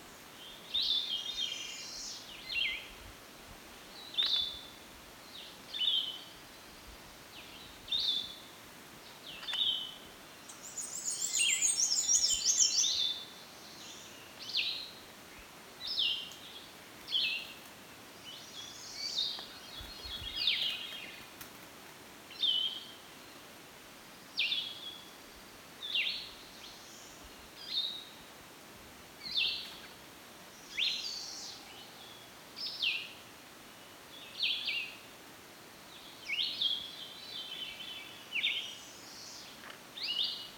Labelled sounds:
Blue-headed Vireo (Vireo solitarius)
- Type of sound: song